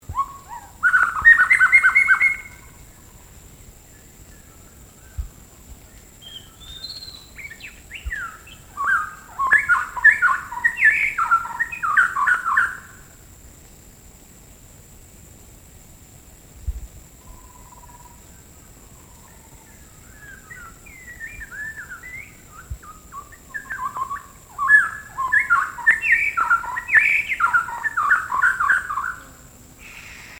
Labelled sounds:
White-crowned Shama (Copsychus stricklandii)
- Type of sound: song
- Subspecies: stricklandii
- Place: Lower Kinabatangan River, Sabah, Borneo, Malaysia
- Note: White-crowned Shama